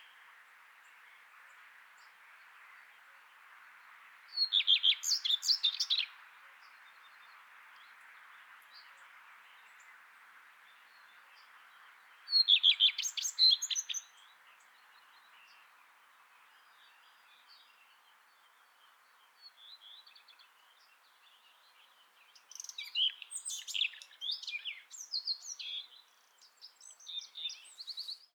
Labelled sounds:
Common Redstart (Phoenicurus phoenicurus)
- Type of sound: song